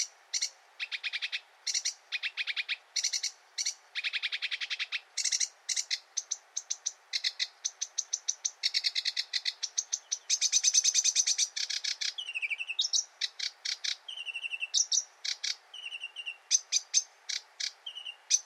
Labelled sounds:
Sedge Warbler (Acrocephalus schoenobaenus)
- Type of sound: song